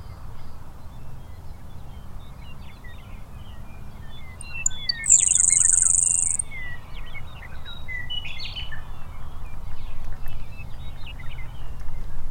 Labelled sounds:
Grasshopper Sparrow (Ammodramus savannarum)
- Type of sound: song